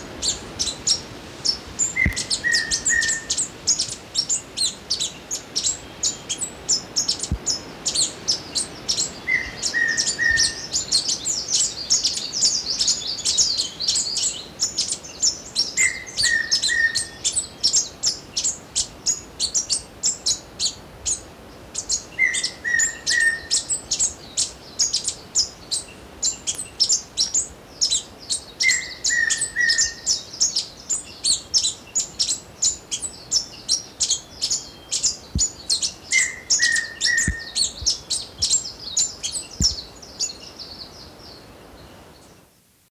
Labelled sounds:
Plushcap (Catamblyrhynchus diadema)
- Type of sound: song